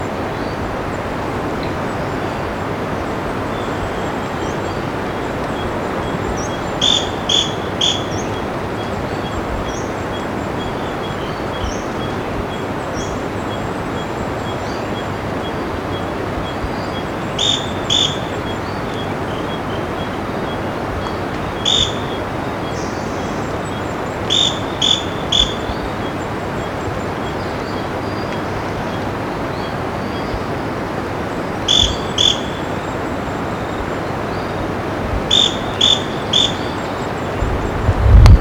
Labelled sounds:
Scale-crested Pygmy Tyrant (Lophotriccus pileatus)
- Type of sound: call
- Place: San Pedro (i.e. Cock of the Rock Lodge), Manu Road (1500-1700), Peru
- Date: 2001-10-14 06:05
- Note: series of calls. Habitat: Montane forest (>1000 m asl), Roadside. Ref: CR01A490